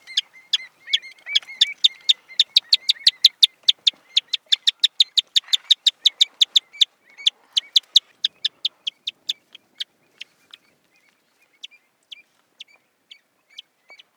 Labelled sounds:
Pied Avocet (Recurvirostra avosetta)
- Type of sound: begging call
- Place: Hyères, Var, Provence-Alpes-Côte d'Azur, France
- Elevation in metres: 0
- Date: 2017-06-23 20:00